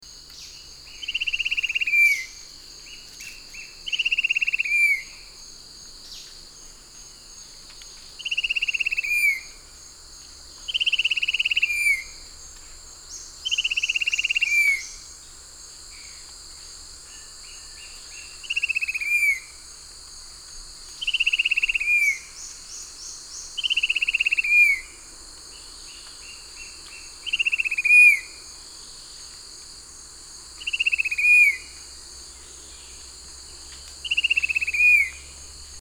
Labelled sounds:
Spot-winged Antshrike (Pygiptila stellaris)
- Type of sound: song
- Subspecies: maculipennis
- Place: Yasuní Research Station, Parque Nacional Yasuní, Orellana, Ecuador
- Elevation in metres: 250
- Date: 2011-01-07 08:40